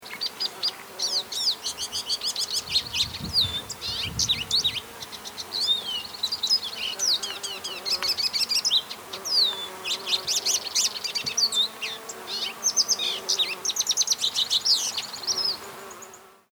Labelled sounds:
Lesser Goldfinch (Spinus psaltria)
- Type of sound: song
- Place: Walnut Creek, Contra Costa County, California, United States
- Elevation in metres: 120
- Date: 2020-04-25 15:30
- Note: Male and female flew into a shrub at the edge oak woodland and chaparral. Some of the local bird calls copied within the song include American Robin, House Finch, Oak Titmouse, Rufous-crowned Sparrow, and American Kestrel. Edited in Audacity with high pass filter and amplified